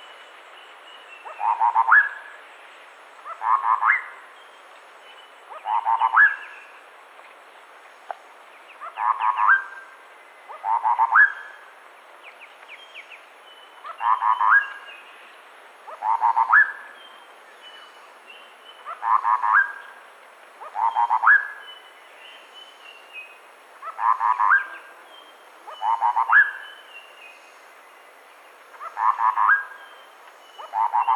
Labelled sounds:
White-browed Scimitar Babbler (Pomatorhinus schisticeps)